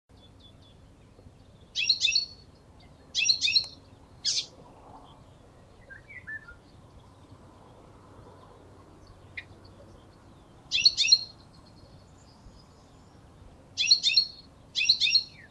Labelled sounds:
Icterine Warbler (Hippolais icterina)
- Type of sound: song
- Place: Dahme-Spreewald (near Heidesee), Brandenburg, Germany
- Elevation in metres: 40
- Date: 2019-06-26 06:06